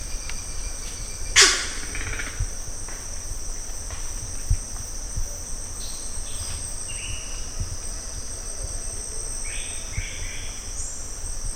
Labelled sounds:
Ivory-billed Coucal (Centropus menbeki)
- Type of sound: alarm call
- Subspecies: menbeki
- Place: Nimbokrang, Papua, Indonesia
- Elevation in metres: 70
- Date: 2017-10-21